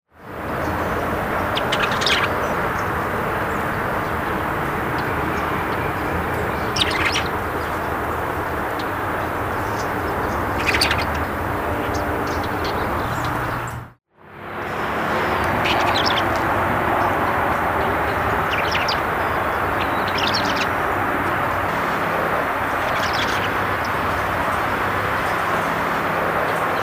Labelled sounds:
Rusty Blackbird (Euphagus carolinus)
- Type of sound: song
- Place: San Diego River mouth by Robb Field, San Diego, California, United States
- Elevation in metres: 0
- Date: 2019-12-10 08:21
- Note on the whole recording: vagrant